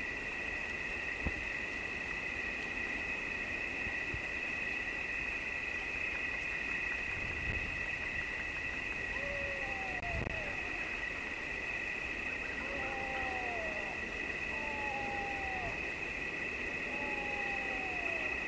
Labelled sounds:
Fea's Petrel (Pterodroma feae)